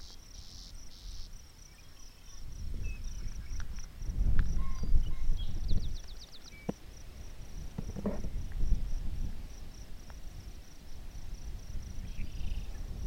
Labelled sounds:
Clay-colored Sparrow (Spizella pallida)
- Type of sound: song